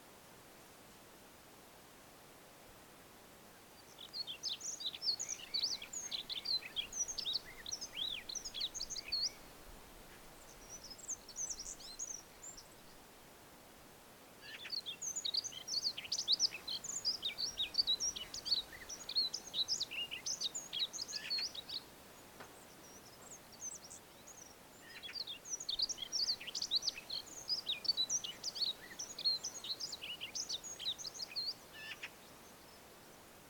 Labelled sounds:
Himalayan Rubythroat (Calliope pectoralis)
- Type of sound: song